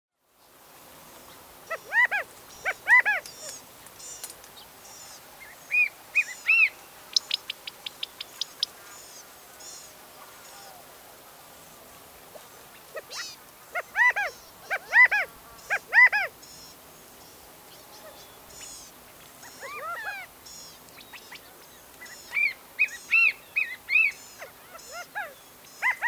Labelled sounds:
California Quail (Callipepla californica)
- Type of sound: call
- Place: Proctor Valley Rd, San Diego County, California, United States
- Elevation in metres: 170
- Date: 2020-08-26 09:51
- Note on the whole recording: a dozen present of various ages